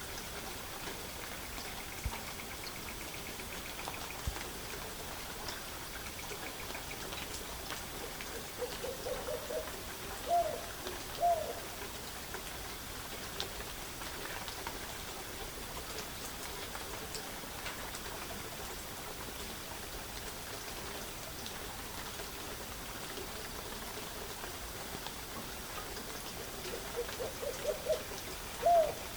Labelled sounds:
Rufous-banded Owl (Strix albitarsis)
- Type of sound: song